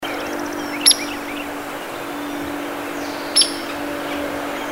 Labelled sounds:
Hairy Woodpecker (Leuconotopicus villosus)
- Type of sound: call
- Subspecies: audubonii
- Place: Knoxville, Tennessee, United States
- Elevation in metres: 100
- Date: 2009-06-05